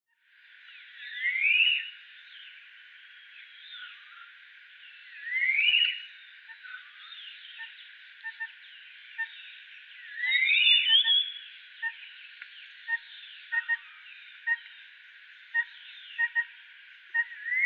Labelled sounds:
Blue-winged Laughingthrush (Trochalopteron squamatum)
- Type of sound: song
- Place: Eagle Nest, Lama camp area, Arrunachal Pradesh, India
- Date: 2018-03-29 18:30